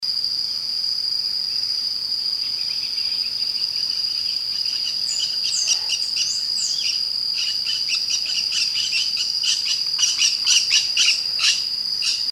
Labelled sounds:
Green-cheeked Parakeet (Pyrrhura molinae)
- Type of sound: call
- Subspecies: australis
- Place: Salta: Pacha K'Anchay, entrance road to PN El Rey, Argentina
- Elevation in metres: 830
- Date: 2019-01-27 07:04